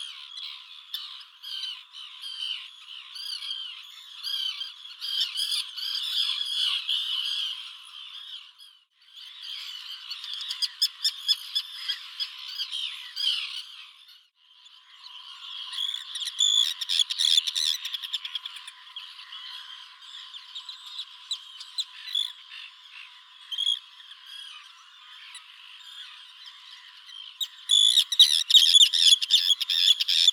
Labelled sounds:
Arctic Tern (Sterna paradisaea)